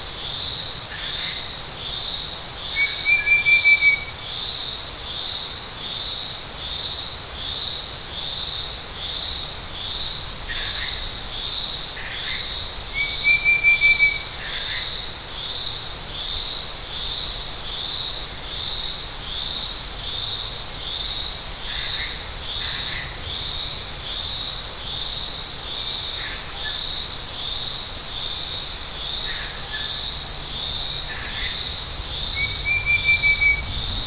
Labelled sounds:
Rufous-capped Babbler (Cyanoderma ruficeps)
- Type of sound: song